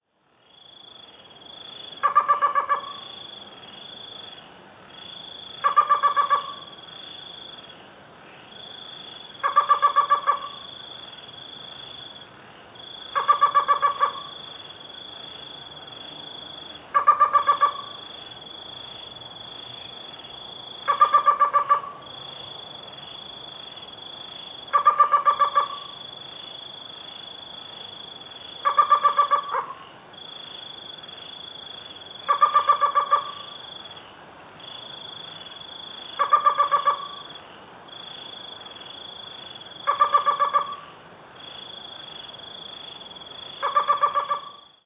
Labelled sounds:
Red-legged Crake (Rallina fasciata)
- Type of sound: song
- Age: adult
- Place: BirdLife International (Asia) Office, Singapore
- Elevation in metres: 10
- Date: 2021-04-08 23:00